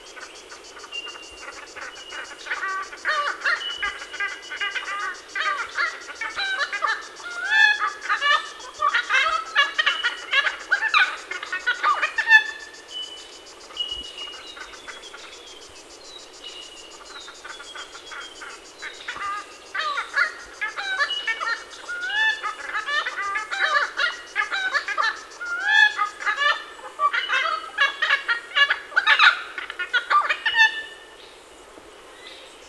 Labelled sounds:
Noisy Friarbird (Philemon corniculatus)
- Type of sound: call, song
- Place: Yerranderie, Wollondilly Shire Council, New South Wales, Australia
- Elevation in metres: 600
- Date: 2016-11-26 08:30
- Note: Pair of birds dueting